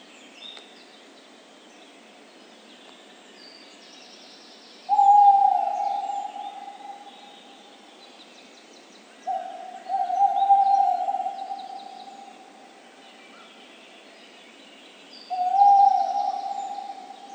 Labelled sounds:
Tawny Owl (Strix aluco)
- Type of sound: song